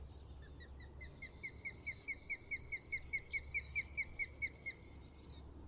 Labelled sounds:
Western Osprey (Pandion haliaetus)
- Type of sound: call
- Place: Carver Park Reserve, Carver, Minnesota, United States
- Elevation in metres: 300
- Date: 2020-07-12 07:30